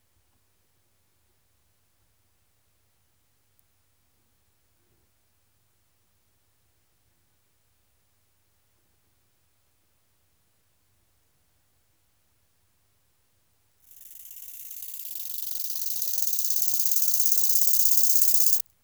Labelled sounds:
Chorthippus biguttulus
- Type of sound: calling song